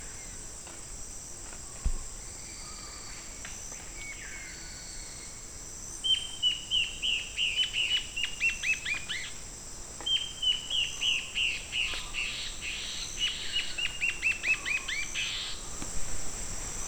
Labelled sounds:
Peruvian Warbling Antbird (Hypocnemis peruviana)
- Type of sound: song
- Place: Brazil
- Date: 2009-04-15
- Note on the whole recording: track T2118